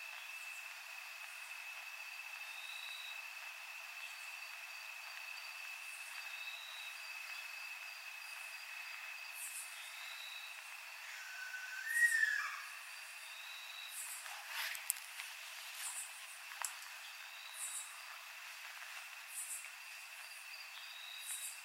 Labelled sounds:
Brown Fish Owl (Ketupa zeylonensis)
- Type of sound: song